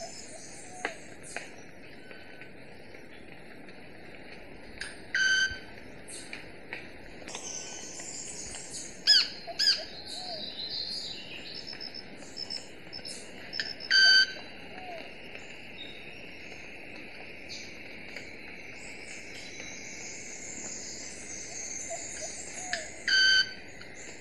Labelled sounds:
Club-winged Manakin (Machaeropterus deliciosus)
- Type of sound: song